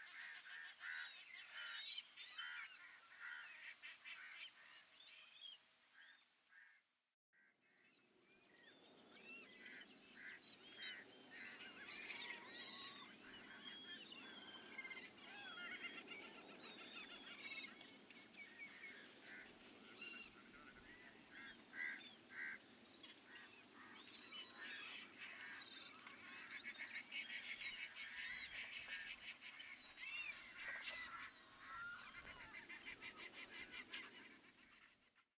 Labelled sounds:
White-eyed Gull (Ichthyaetus leucophthalmus)
- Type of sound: call